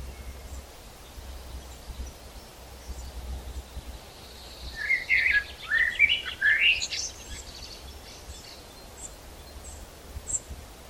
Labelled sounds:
Common Blackbird (Turdus merula)
- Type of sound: song